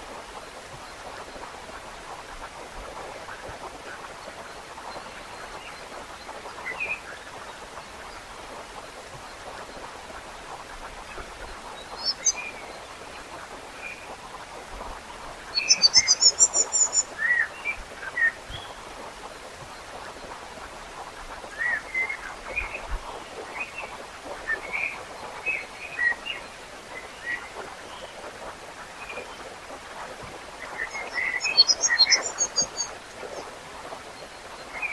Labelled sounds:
Semicollared Flycatcher (Ficedula semitorquata)
- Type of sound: song